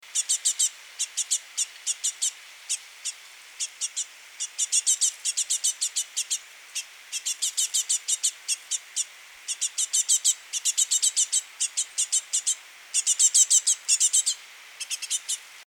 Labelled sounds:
Great Tit (Parus major)
- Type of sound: begging call, call
- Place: Kurjenrahka NP, Åbo, Southwest Finland, Finland
- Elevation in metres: 80
- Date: 2017-08-24